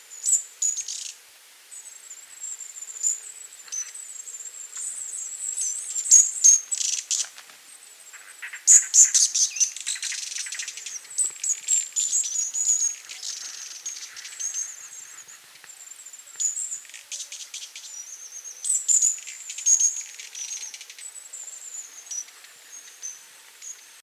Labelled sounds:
Green-backed Firecrown (Sephanoides sephaniodes)
- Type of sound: call